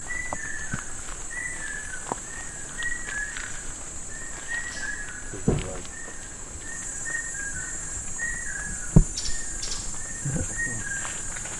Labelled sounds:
Chestnut-headed Crake (Rufirallus castaneiceps)
- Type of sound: song
- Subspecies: coccineipes
- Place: RN Maycu, East of Río Nangaritza, Via Nuevo Paraiso. Zamora Chinchipe, Ecuador
- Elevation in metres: 1000
- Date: 2020-02-01 18:13